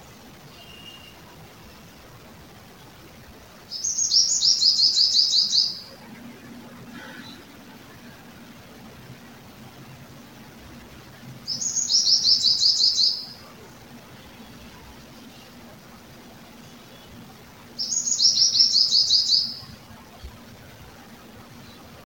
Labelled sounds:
Purple Sunbird (Cinnyris asiaticus)
- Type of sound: song